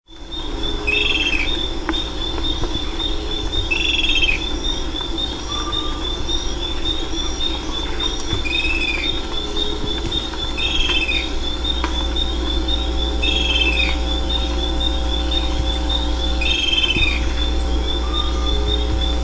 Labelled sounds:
White-bellied Pygmy Tyrant (Myiornis albiventris)
- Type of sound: song?
- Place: Palmerani Track, Puno, Peru
- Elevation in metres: 1130
- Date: 2011-05-26 6:10
- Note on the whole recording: Not seen. High forest patch, most of area shade coffee